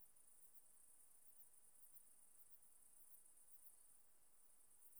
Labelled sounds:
Platycleis intermedia
- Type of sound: calling song
- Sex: male
- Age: adult
- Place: Andalusia, Granada, Mairena, Apartamentos El Cabo, Spain
- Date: 2022-07-07 22:19